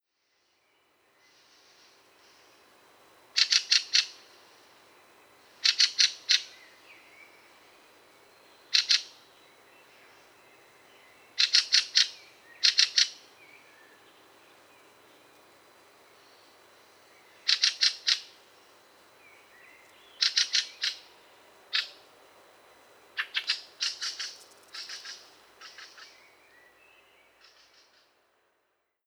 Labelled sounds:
Fieldfare (Turdus pilaris)
- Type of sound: call
- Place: Tartu, Tartu City, Tartu maakond, Estonia
- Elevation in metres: 70
- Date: 2021-06-11 04:00
- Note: Chuckles, hpf